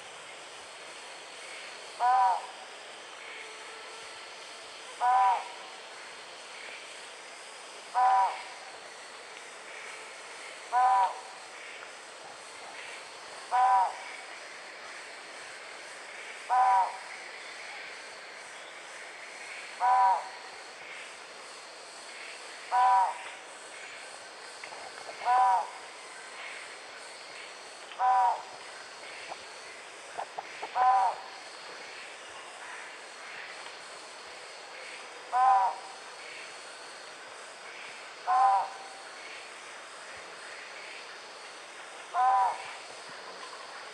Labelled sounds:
Broad-billed Motmot (Electron platyrhynchum)